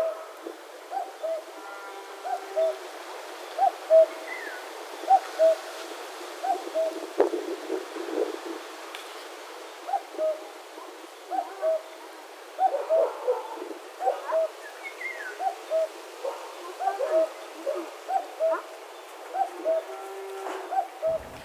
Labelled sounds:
Common Cuckoo (Cuculus canorus)
- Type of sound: song